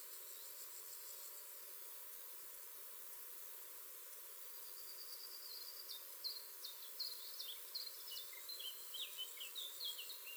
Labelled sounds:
Eurasian Blackcap (Sylvia atricapilla)
- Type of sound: song